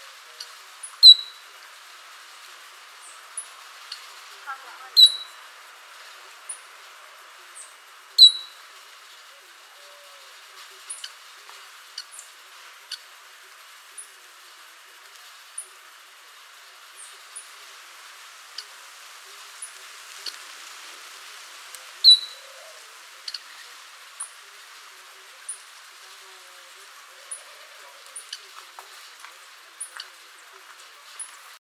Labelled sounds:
Yellow-shouldered Blackbird (Agelaius xanthomus)
- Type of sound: call